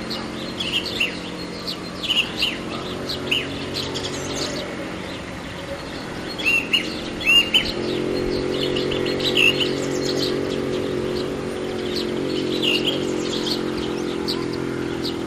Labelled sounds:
Song Thrush (Turdus philomelos)
- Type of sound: song